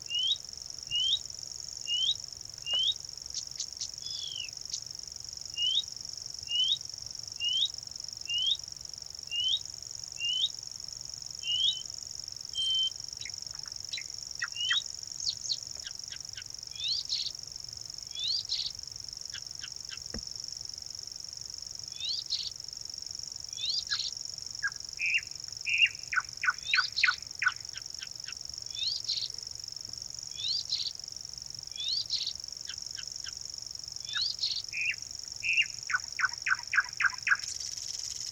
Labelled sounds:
Thrush Nightingale (Luscinia luscinia)
- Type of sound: song